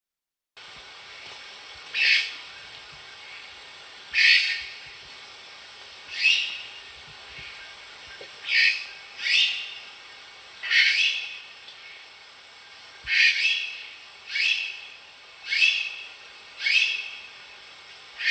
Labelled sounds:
White-winged Magpie (Urocissa whiteheadi)
- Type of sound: song
- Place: Vietnam